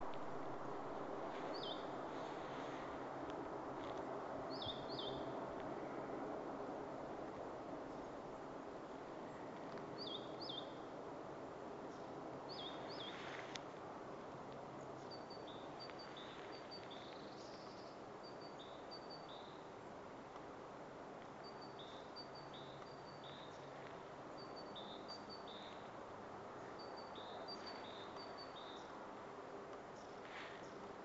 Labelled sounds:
Great Tit (Parus major)
- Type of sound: call, imitation, song, imitation chiffchaff
- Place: Russian Federation Medvedevskiy rayon, Mari El Republic, Russian Federation
- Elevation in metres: 110
- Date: 2013-04-11 09:30